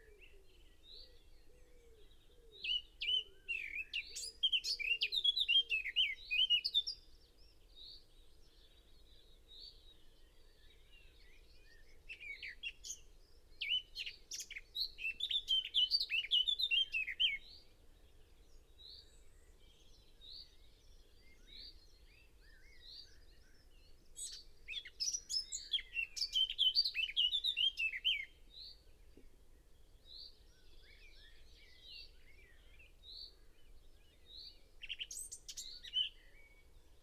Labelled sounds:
Eurasian Blackcap (Sylvia atricapilla)
- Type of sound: song